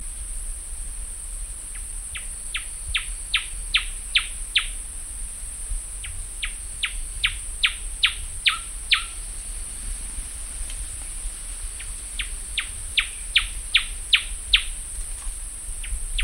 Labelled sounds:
Rusty-breasted Whistler (Pachycephala fulvotincta)
- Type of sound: song
- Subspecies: javana
- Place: Sumbermalang, Kabupaten Situbondo, Jawa Timur, Indonesia
- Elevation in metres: 1400
- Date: 1989-07-02 12:20